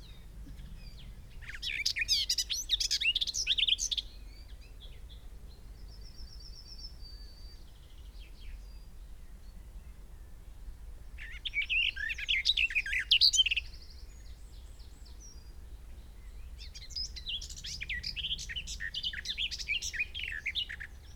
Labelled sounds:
Garden Warbler (Sylvia borin)
- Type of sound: song